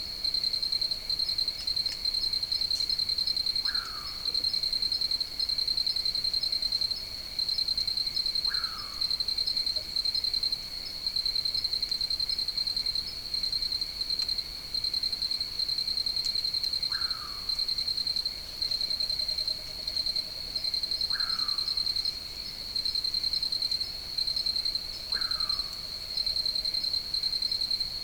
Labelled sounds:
Ocellated Poorwill (Nyctiphrynus ocellatus)
- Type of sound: song